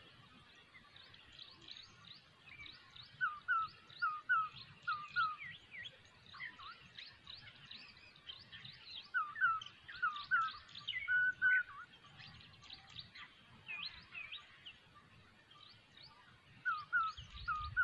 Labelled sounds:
Spotted Palm Thrush (Cichladusa guttata)